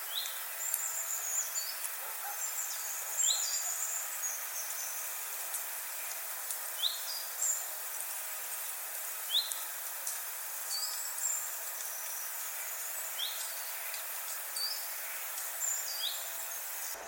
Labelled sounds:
Common Redstart (Phoenicurus phoenicurus)
- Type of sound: call
- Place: Sete Fontes, São Victor (near Braga) Braga, Portugal
- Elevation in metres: 220
- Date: 2022-05-31 10:04